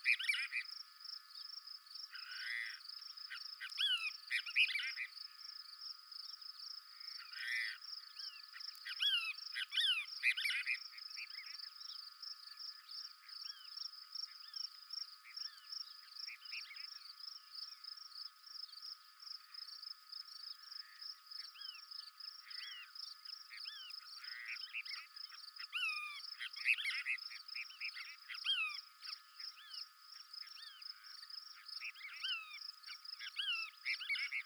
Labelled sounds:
Cassin's Kingbird (Tyrannus vociferans)